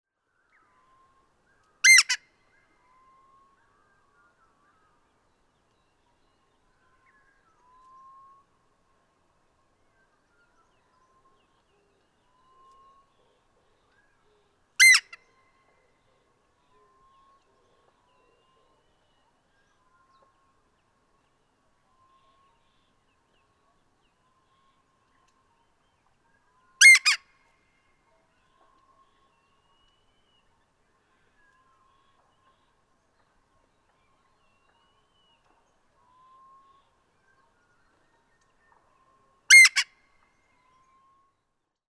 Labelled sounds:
Scaly-bellied Woodpecker (Picus squamatus)
- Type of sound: call
- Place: Cloud's End, Uttarakhand, India
- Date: 2019-04-18 5:54